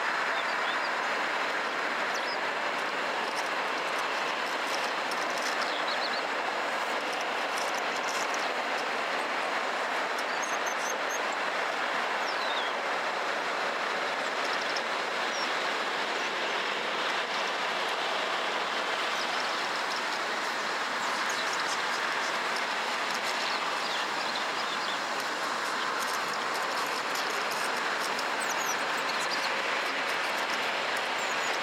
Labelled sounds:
Black Redstart (Phoenicurus ochruros)
- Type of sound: subsong
- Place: Cork, Cork City, County Cork, Ireland
- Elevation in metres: 0
- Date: 2018-12-23 16:06
- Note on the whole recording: More or less continuous subsong from an adult male before going to roost, incorporating a lot of mimicry. Species mimicked include Eurasian Wren, Blue Tit, Crested Tit, Tree Pipit, Dunnock, Common Chiffchaff. A few bursts of more typical, if subdued, Black Redstart song also included. High pass filter applied below 2kHz, but still a lot of background traffic noise from across the river